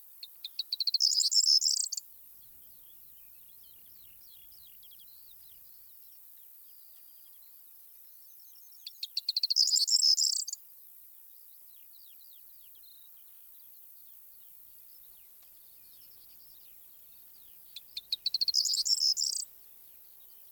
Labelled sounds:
Corn Bunting (Emberiza calandra)
- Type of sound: song